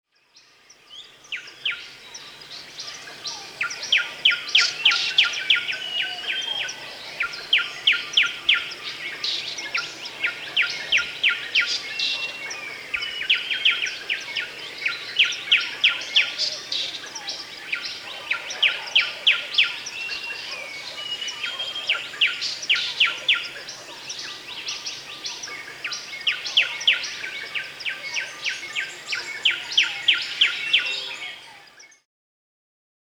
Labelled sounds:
Pin-striped Tit-Babbler (Mixornis gularis)
- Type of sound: song
- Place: Cat Tien National Park, Cochinchina, Vietnam
- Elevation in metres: 100